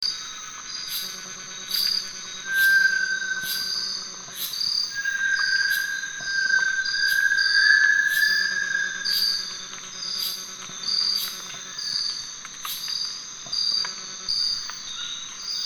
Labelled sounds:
Variegated Tinamou (Crypturellus variegatus)
- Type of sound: song
- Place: RPPN Estação Veracel, Porto Seguro, Bahia, Brazil
- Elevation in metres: 90
- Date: 2017-03-31 05:00
- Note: FCF2044 - Fonoteca Casa da Floresta